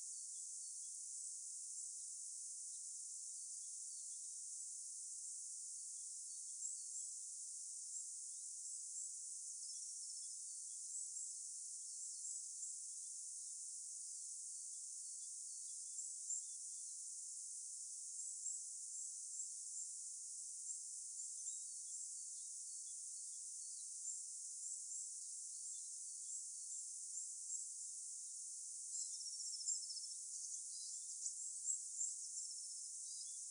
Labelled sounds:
Goldcrest (Regulus regulus)
- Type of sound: call